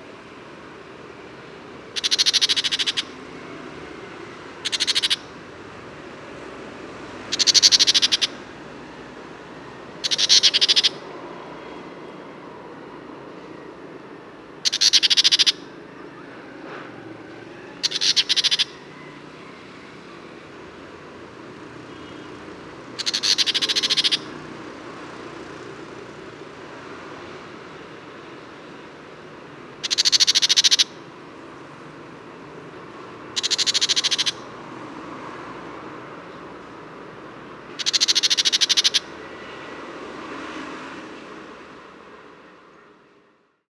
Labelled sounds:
Burmese Shrike (Lanius collurioides)
- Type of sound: alarm call